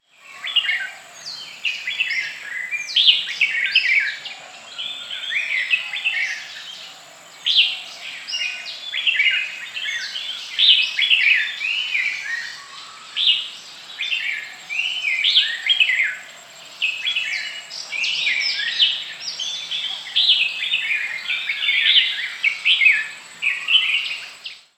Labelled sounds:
Red-whiskered Bulbul (Pycnonotus jocosus)
- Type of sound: song
- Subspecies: pyrrhotis
- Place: Chitwan (near Ratnanagar), Narayani, Central Region, Nepal
- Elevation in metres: 190
- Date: 2012-03-29 16:00